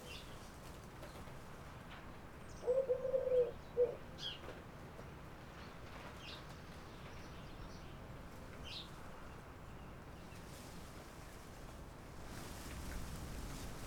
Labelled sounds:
Eurasian Collared Dove (Streptopelia decaocto)
- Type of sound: call
- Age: adult
- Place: Ryedale District, (near Helperthorpe), North Yorkshire, England, United Kingdom
- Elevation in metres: 80
- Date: 2020-03-01 08:24
- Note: Collared dove call ... Zoom H5 and MS mic ... not filtered ... background noise ... taken from extended recording ... recorded close to nest site in an old shed ... bird in nest area ... another bird outside